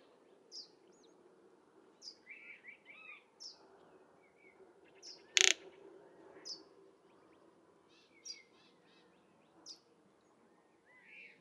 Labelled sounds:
Greater Roadrunner (Geococcyx californianus)
- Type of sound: bill rattle